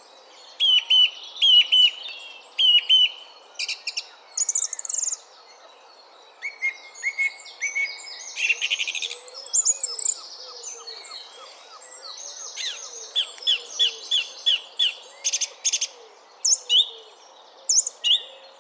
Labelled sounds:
Song Thrush (Turdus philomelos)
- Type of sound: song